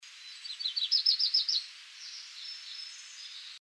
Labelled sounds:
Audubon's Warbler (Setophaga auduboni)
- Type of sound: song
- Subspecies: auduboni
- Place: Fish Creek, near Hyder, Alaska, United States
- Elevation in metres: 40
- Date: 2014-06-24 07:56
- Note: looked reasonably pure Audubon's (in hybrid zone); Individual No 2 recorded here